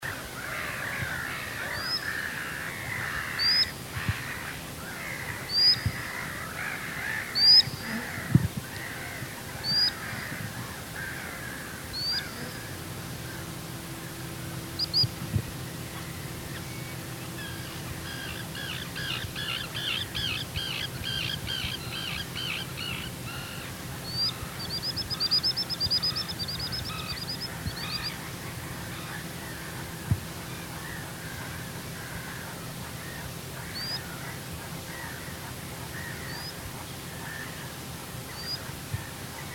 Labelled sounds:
Common Sandpiper (Actitis hypoleucos)
- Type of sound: call, song
- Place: Akio, Finland
- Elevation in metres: 2
- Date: 1982-06-28
- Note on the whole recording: Ref. tape B 170-186